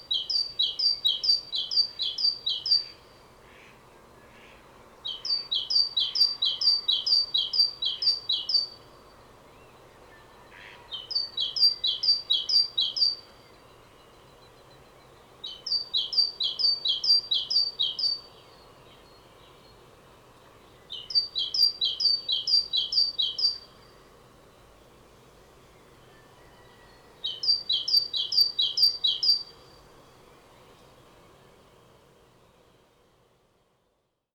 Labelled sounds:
Great Tit (Parus major)
- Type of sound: call